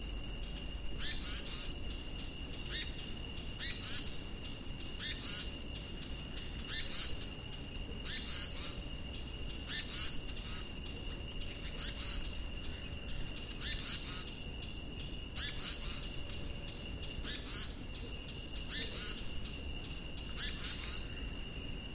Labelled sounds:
Red-bellied Paradise Flycatcher (Terpsiphone rufiventer)
- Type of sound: call
- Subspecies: nigriceps
- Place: Parc National du Banco, Ivory Coast
- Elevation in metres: 30
- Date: 2015-04-04 10:30